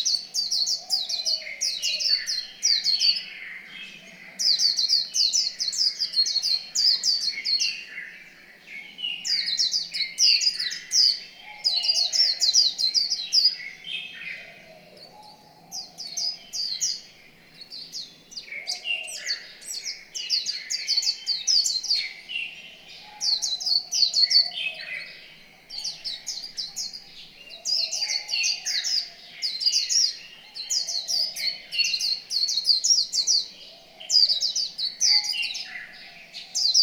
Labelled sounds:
Swinhoe's White-eye (Zosterops simplex)
- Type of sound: dawn song